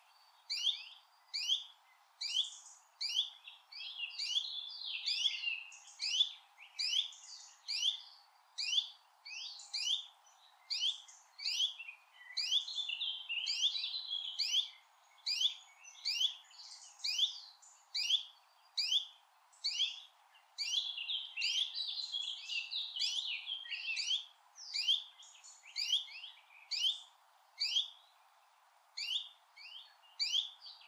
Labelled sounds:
Common Chiffchaff (Phylloscopus collybita)
- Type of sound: call
- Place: Dahme-Spreewald (near Heidesee), Brandenburg, Germany
- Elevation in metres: 40
- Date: 2021-07-12 06:09